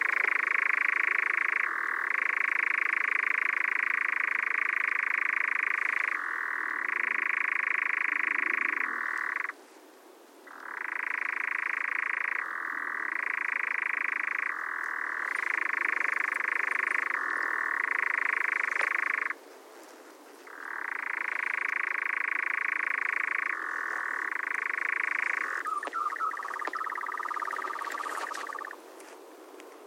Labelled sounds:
European Nightjar (Caprimulgus europaeus)
- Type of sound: song
- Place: Overberg, Utrechtse Heuvelrug, Utrecht, Netherlands
- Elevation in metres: 10
- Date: 2020-06-24 22:28
- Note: Source 5m above me in tree. Song, call and wing clapping